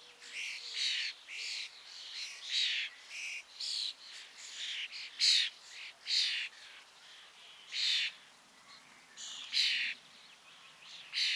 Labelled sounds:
Common Starling (Sturnus vulgaris)
- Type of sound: begging call